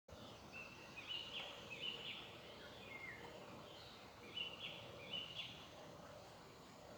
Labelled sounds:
Song Thrush (Turdus philomelos)
- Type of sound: call
- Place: Urbino, Provincia di Pesaro e Urbino, Marche, Italy
- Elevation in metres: 100
- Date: 2018-06-26 18:30
- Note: In the wood near the river